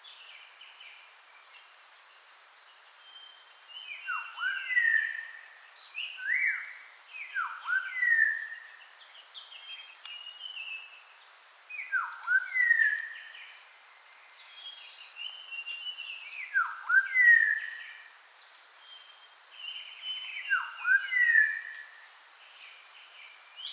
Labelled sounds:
Slender-billed Oriole (Oriolus tenuirostris)
- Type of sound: song